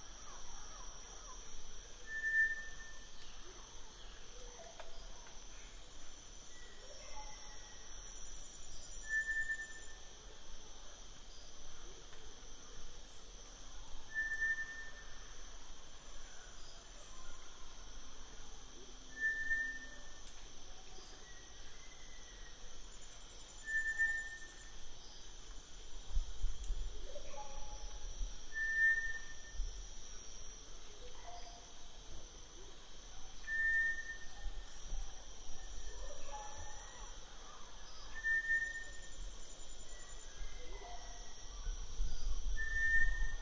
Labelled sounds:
Bartlett's Tinamou (Crypturellus bartletti)
- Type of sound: song